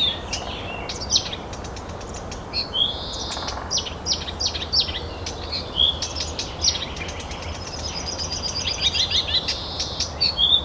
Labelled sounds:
Blyth's Reed Warbler (Acrocephalus dumetorum)
- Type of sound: song